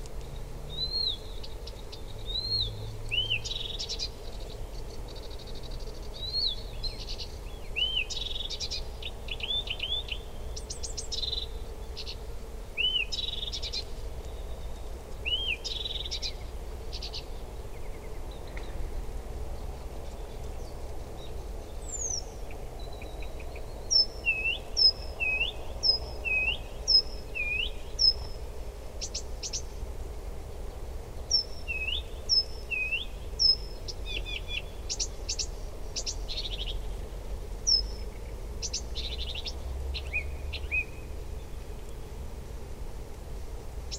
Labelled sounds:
Blyth's Reed Warbler (Acrocephalus dumetorum)